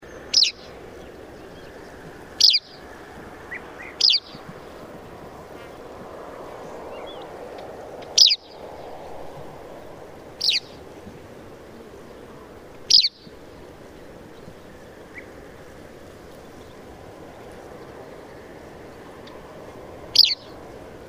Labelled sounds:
Tawny Pipit (Anthus campestris)
- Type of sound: call
- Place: Albarca_Ulldemolins, Priorat, Catalunya, Spain
- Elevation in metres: 700
- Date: 2011-08-18 10:11